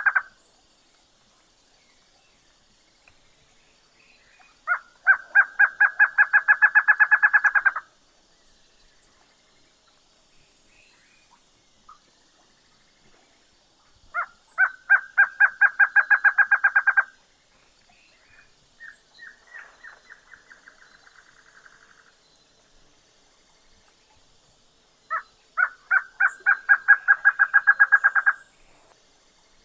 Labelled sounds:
Northern Slaty Antshrike (Thamnophilus punctatus)
- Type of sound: song